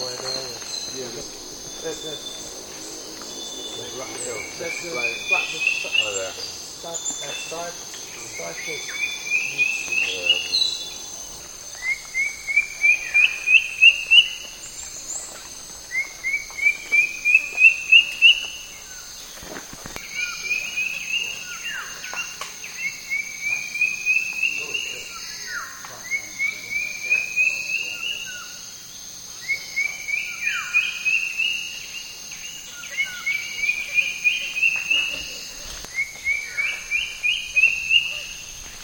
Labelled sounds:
Philippine Drongo-Cuckoo (Surniculus velutinus)
- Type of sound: song